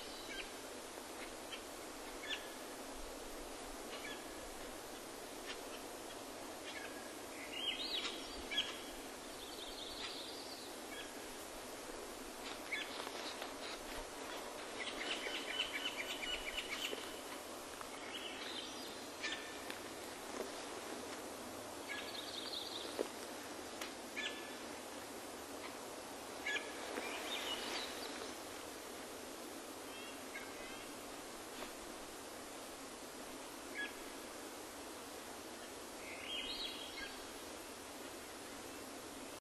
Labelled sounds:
Canada Jay (Perisoreus canadensis)
- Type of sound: call